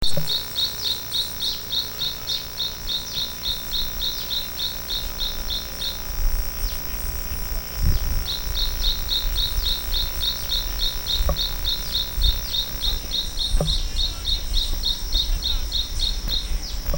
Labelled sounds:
Hill Prinia (Prinia superciliaris)
- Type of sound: call
- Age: adult
- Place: Putao Township (near Kharjo Khar), Putao, Kachin, Myanmar
- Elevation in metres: 420
- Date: 2011-03-15 10:00